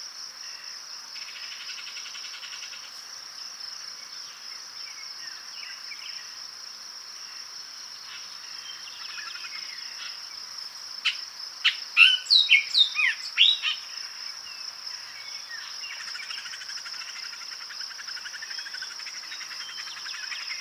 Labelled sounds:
Bullock's Oriole (Icterus bullockii)